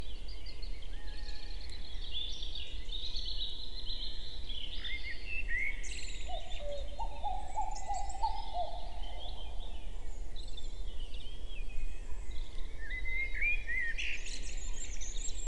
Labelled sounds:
Common Cuckoo (Cuculus canorus)
- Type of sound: song
- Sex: male
- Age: adult
- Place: Bishops Wood, near Chipnall, Shropshire/Staffordshire, England, United Kingdom
- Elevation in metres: 140
- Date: 2021-05-12 21:00